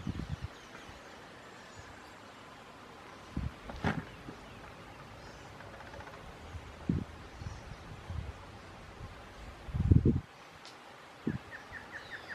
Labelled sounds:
Bar-crested Antshrike (Thamnophilus multistriatus)
- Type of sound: song